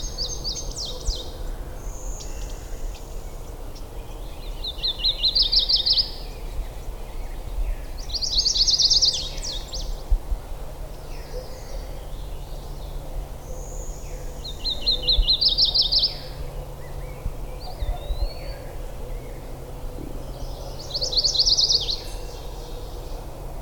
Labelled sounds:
Chestnut-sided Warbler (Setophaga pensylvanica)
- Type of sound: song